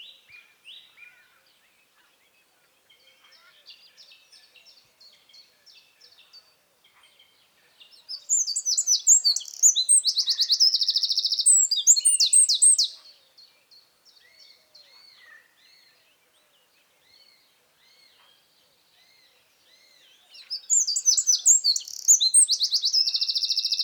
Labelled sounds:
Eurasian Wren (Troglodytes troglodytes)
- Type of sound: song